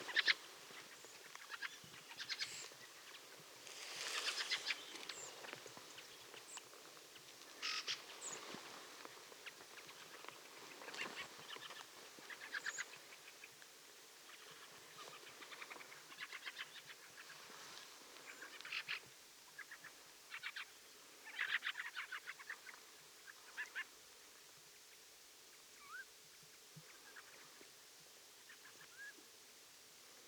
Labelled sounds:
Fieldfare (Turdus pilaris)
- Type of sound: call, flight call
- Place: Arrondissement de Carpentras (near Bédoin), Vaucluse, Provence-Alpes-Côte d'Azur, France
- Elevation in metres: 1800
- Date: 2021-11-20 09:00